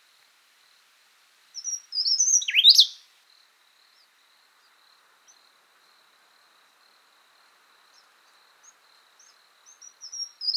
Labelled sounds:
Isthmian Wren (Cantorchilus elutus)
- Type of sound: song